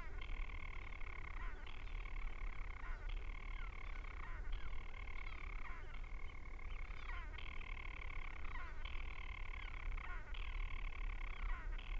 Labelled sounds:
European Storm Petrel (Hydrobates pelagicus)
- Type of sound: song